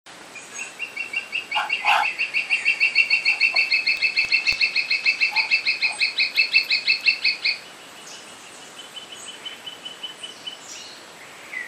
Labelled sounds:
Planalto Woodcreeper (Dendrocolaptes platyrostris)
- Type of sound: song
- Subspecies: platyrostris
- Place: Trilha dos Tucanos, Tapirai, São Paulo, Brazil
- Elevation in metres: 750
- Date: 2018-09-10 6:54